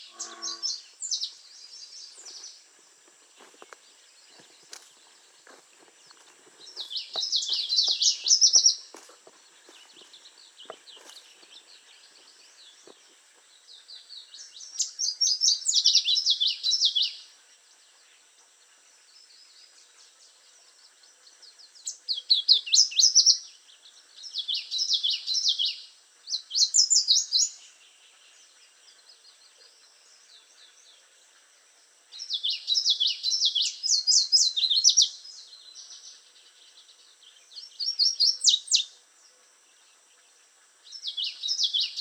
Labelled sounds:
Common Yellowthroat (Geothlypis trichas)
- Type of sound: song